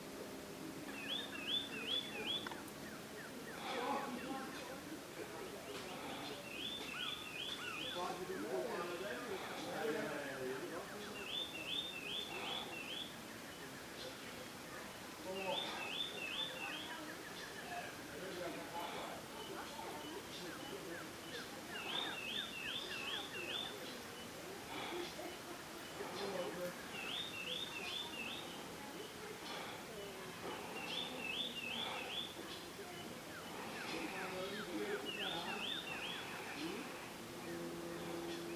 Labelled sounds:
Masked Gnatcatcher (Polioptila dumicola)
- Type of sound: song
- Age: adult
- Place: Condomínio Mansões do Araguaia - Nova Crixás, Goiás, Brazil
- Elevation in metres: 240
- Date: 2023-10-14 12:40
- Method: in the hand